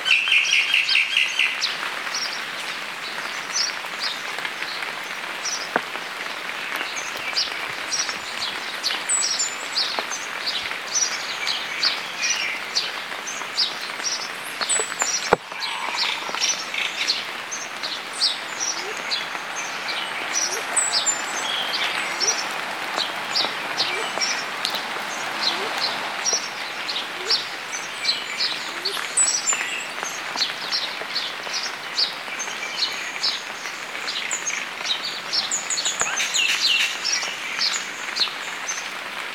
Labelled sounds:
House Sparrow (Passer domesticus)